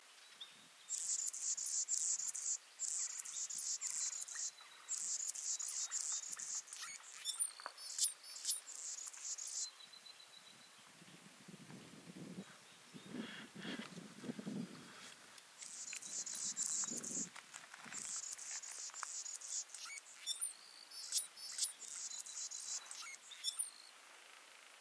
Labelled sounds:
Anna's Hummingbird (Calypte anna)
- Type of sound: song
- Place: Bill Williams River NWR, Arizona, United States
- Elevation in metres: 150
- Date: 2013-02-07 09:15
- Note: Adult male singing from the top of a low shrub